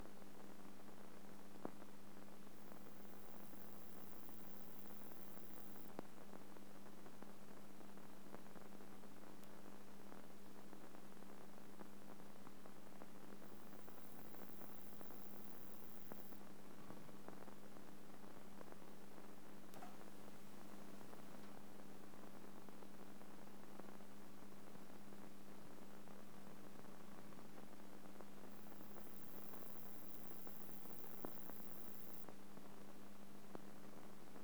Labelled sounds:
Whitish Meadow Katydid (Conocephalus albescens)
- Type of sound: calling song
- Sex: male
- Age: adult
- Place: New South Wales, Sydney, Australia
- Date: 1983-01-17
- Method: studio recording
- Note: Filename: coal8212_250.wav; light: position-detection lamp?; recorder: Racal; microphone: B&K 1/4; tape no.: R82-5; freisitzend; Mikroentfernung 5 cm